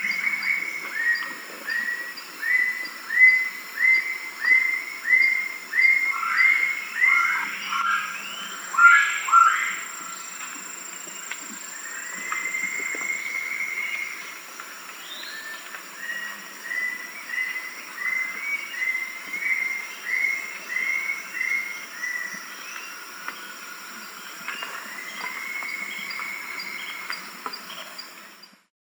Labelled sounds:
White-eyed Attila (Attila bolivianus)
- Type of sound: song